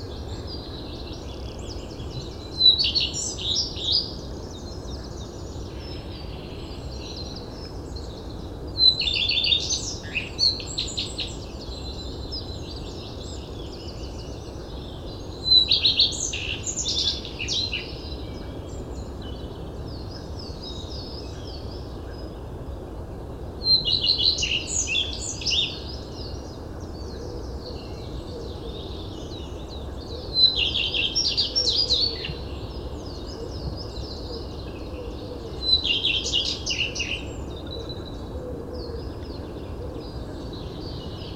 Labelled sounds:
Common Redstart (Phoenicurus phoenicurus)
- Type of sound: song